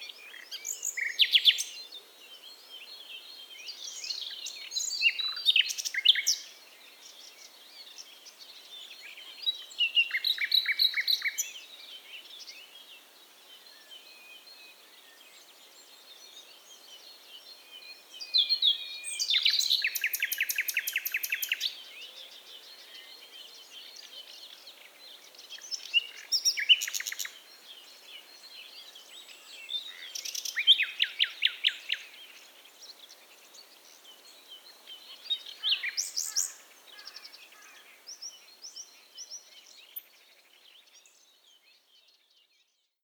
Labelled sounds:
Common Nightingale (Luscinia megarhynchos)
- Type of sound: song